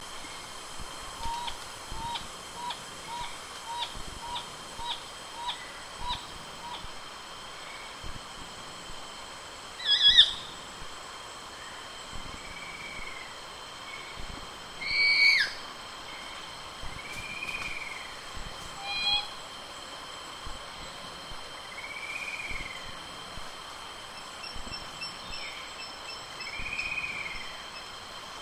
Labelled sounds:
Black-capped Lory (Lorius lory)
- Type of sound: call
- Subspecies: viridicrissalis
- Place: Dabra, Southern Mamberamo basin, Papua, Indonesia
- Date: 2000-09-04 09:05